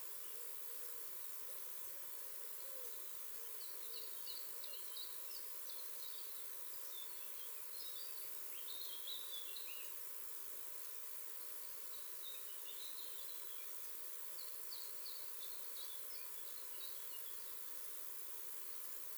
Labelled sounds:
Eurasian Blackcap (Sylvia atricapilla)
- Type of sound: song